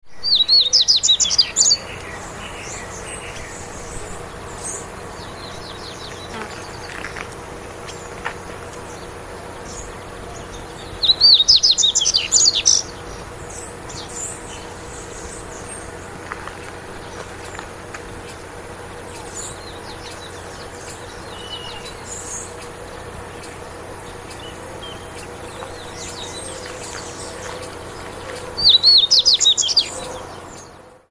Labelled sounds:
Dubois's Seedeater (Sporophila ardesiaca)
- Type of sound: song
- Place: Rio Verde, GO, Brazil
- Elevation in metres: 550
- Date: 2010-01-10 10:51